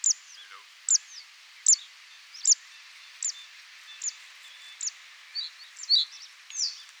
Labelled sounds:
Zitting Cisticola (Cisticola juncidis)
- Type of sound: song
- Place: Arrondissement de Bernay (near Conteville), Eure, Normandie, France
- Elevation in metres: 0
- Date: 2021-06-23 18:55